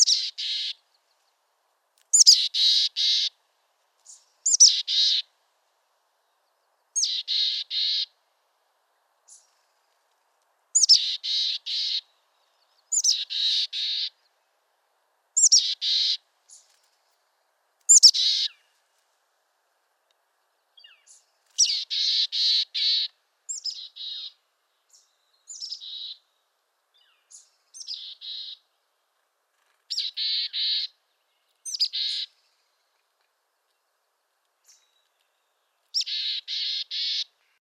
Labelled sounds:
Mountain Chickadee (Poecile gambeli)
- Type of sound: call